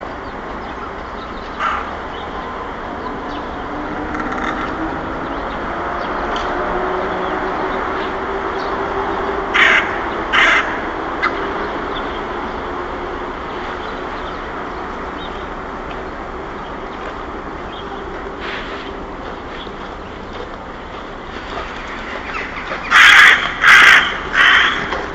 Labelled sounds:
Hooded Crow (Corvus cornix)
- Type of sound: alarm call, call, flight call
- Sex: male
- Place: Cheboksary, gorod Cheboksary, Chuvashia, Russian Federation
- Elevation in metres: 150
- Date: 2014-01-24 12:00